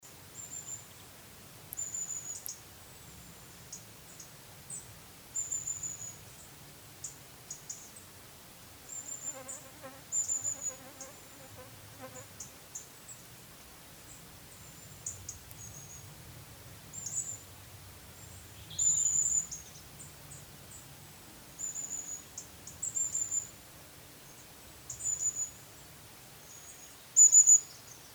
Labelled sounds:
Long-tailed Tit (Aegithalos caudatus)
- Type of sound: call
- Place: São Facundo e Vale das Mós (near São Facundo), Abrantes, Santarém, Portugal
- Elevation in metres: 180
- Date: 2013-10-26 11:00